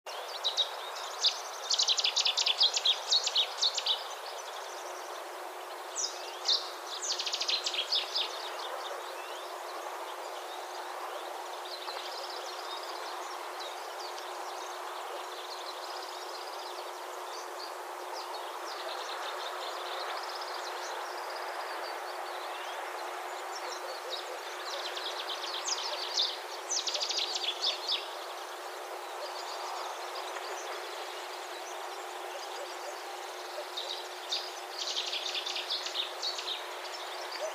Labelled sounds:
Cetti's Warbler (Cettia cetti)
- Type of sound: song
- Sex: male
- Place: corredor del guadaíra, sevilla, andalucía, Spain
- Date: 2015-03-07
- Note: Various male singing to diferent distances. River with many trees and principally tamarix. Varios machos cantando a diferentes distancias. Un arroyo con algunos árboles variados, hábitat bastante degradado en los alrededores pero con un buen tarajal